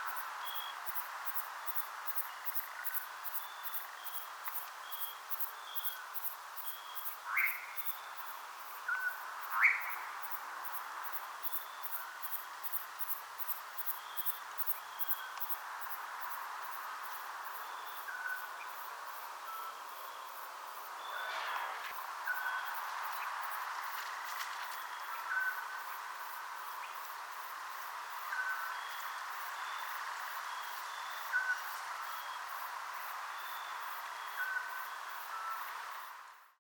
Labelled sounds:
Eurasian Scops Owl (Otus scops)
- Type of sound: song